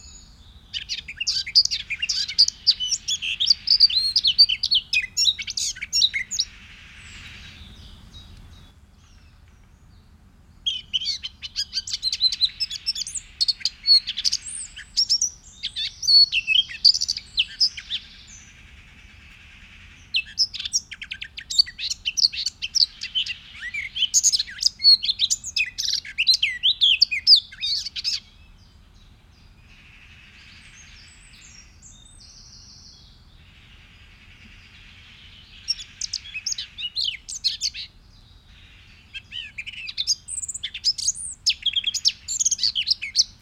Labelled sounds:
Eurasian Blackcap (Sylvia atricapilla)
- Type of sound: song